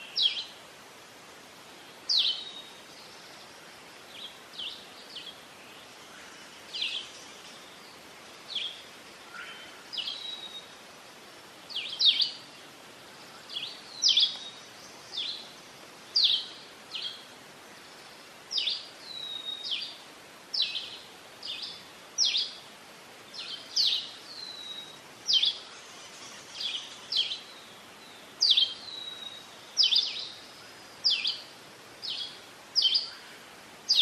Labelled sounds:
Chivi Vireo (Vireo chivi)
- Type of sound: song